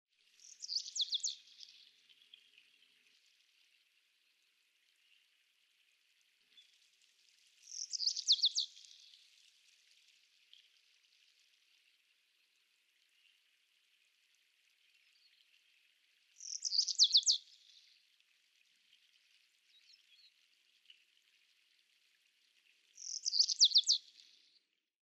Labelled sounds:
Cinnamon-breasted Bunting (Emberiza tahapisi)
- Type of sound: song
- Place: Sululta plain, Ethiopia
- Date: 2015-11-30 13:00